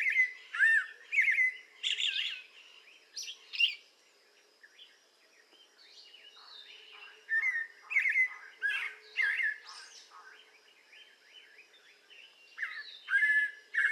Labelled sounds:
Rufous-backed Thrush (Turdus rufopalliatus)
- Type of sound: song